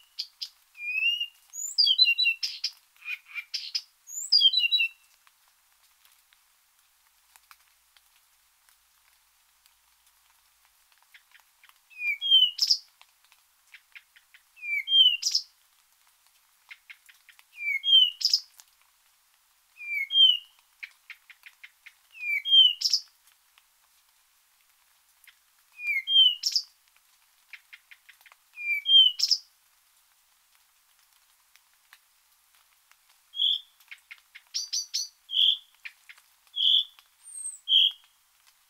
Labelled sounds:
Blyth's Reed Warbler (Acrocephalus dumetorum)